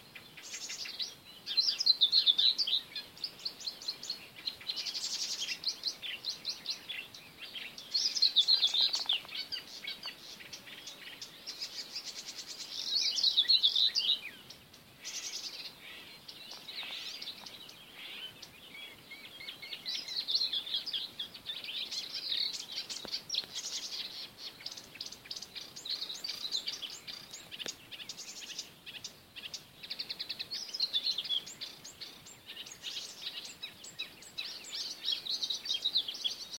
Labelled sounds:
Marsh Warbler (Acrocephalus palustris)
- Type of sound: song